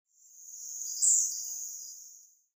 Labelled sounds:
Red-headed Parrotfinch (Erythrura cyaneovirens)
- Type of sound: call
- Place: Upolu, Lake Lanoto'o, Western Samoa
- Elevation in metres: 650
- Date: 2012-07-06 10:00
- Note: Single call. Lower frequencies filtered. One of the birds of XC 110461. Call from out of a group of about 6 Individuals foraging in the upper strata of a tree